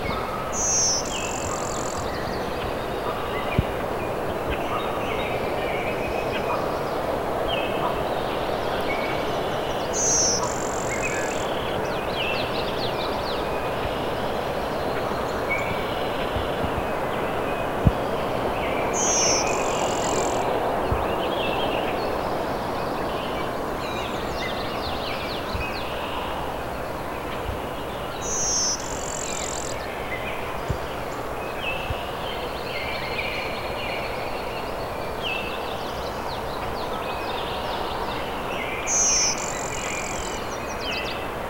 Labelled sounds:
Blue-winged Warbler (Vermivora cyanoptera)
- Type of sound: song
- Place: Michigan, Port Huron SGA, United States
- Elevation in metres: 210
- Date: 2007-05-18